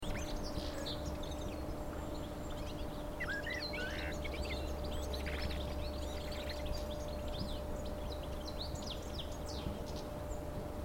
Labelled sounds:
Common Blackbird (Turdus merula)
- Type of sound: song
- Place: Männiku, Saku Parish, Harju maakond, Estonia
- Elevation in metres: 60
- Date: 2017-02-21 15:30
- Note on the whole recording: Amplified the sound by +15 dB in postprocessing, because the song was barely audible, although the recording distance was ca 4 m only. The other birds were more than twice the distance away. Suspected Turdus merula, but the song was not typical for a blackbird and was too quiet for that and I think I had to see such a large bird in the crown of the spruce, if it was a blackbird, at this distance. The bird was hidden in the shade of a small (ca 7 m) spruce tree. The habitat was a garden. The weather was sunny, with light wind and the temperature was few degrees above the freezing point